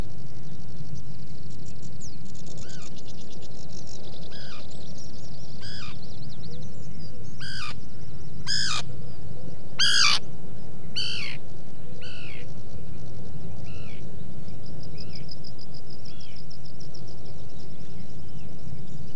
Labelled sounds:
Sandwich Tern (Thalasseus sandvicensis)
- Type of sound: nocturnal flight call
- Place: Tacumshane, Wexford, County Wexford, Ireland
- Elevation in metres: 0
- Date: 2022-05-13 02:00